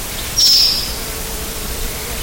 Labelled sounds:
Social Flycatcher (Myiozetetes similis)
- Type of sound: call
- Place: Morro Vermelho, Nísia Floresta, Rio Grande do Norte, Brazil
- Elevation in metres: 70
- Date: 2004-11-18 06:00